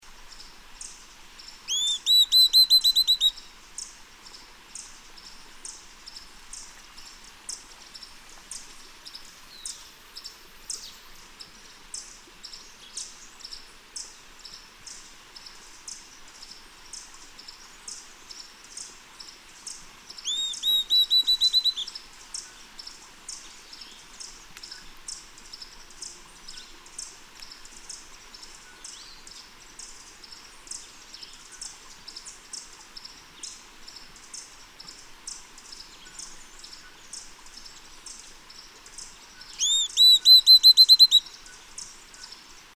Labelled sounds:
Barred Becard (Pachyramphus versicolor)
- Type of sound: song
- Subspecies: costaricensis
- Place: Providencia Road, Cerro de la Muerte, San Jose, Costa Rica
- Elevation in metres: 3000
- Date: 2011-02-06 10:20